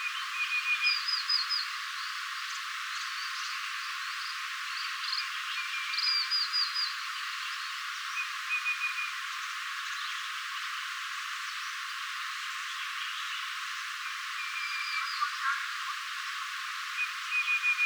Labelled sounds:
Rufous-capped Babbler (Cyanoderma ruficeps)
- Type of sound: song